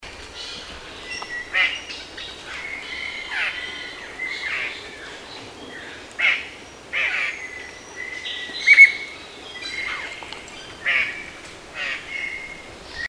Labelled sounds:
Greater Necklaced Laughingthrush (Pterorhinus pectoralis)
- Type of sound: call
- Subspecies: pectoralis
- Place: Panbari Forest, Golaghat, Assam, India
- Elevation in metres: 100
- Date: 2012-11-25 11:00
- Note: Several birds seen in a large group moving through the canopy, after playback of XC116549